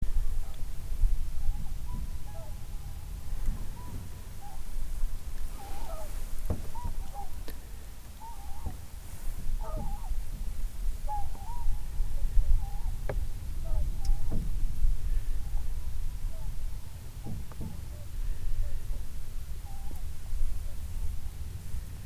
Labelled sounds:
Whooper Swan (Cygnus cygnus)
- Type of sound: flight call
- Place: Vorotynskiy rayon, Nizhegorodskaya oblast', Russian Federation
- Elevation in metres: 60
- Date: 2017-10-24 20:30